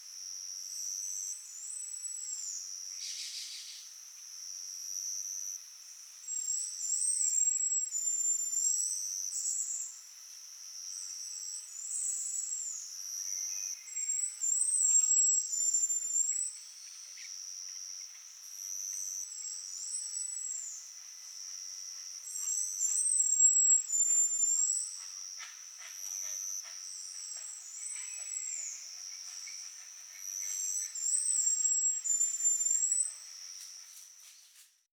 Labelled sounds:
Bicol Ground Warbler (Robsonius sorsogonensis)